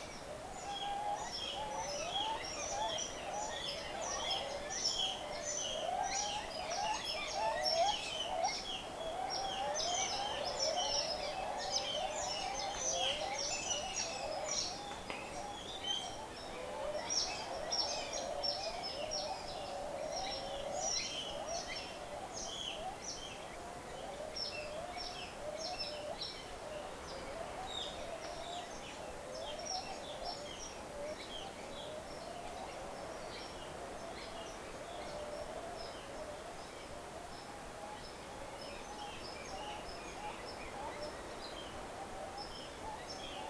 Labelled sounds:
Grey-faced Petrel (Pterodroma gouldi)
- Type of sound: flight call